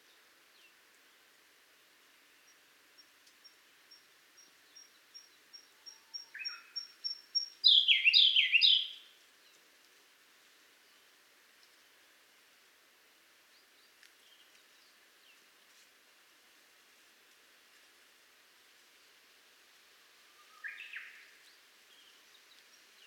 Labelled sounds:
Siberian Blue Robin (Larvivora cyane)
- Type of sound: song